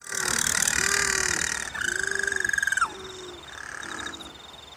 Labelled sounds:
Little Penguin (Eudyptula minor)
- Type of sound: call
- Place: Don, Devonport City Council, Tasmania, Australia
- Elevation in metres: 10
- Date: 2017-03-05 21:37